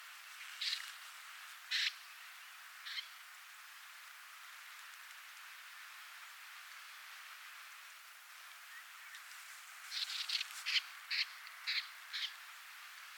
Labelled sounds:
Common Snipe (Gallinago gallinago)
- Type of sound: flight call
- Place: El Tarragonès (near Vila-seca), Tarragona, Catalunya, Spain
- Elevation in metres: 30
- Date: 2019-11-29 09:30